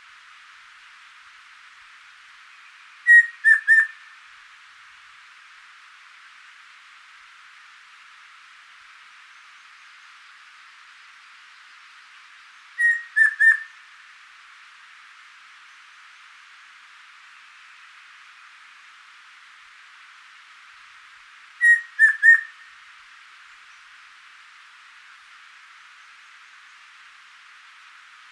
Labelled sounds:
Bay Antpitta (Grallaria capitalis)
- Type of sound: song